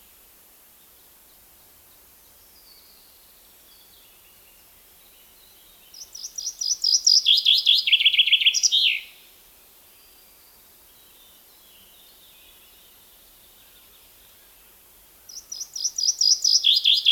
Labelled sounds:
Common Chaffinch (Fringilla coelebs)
- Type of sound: song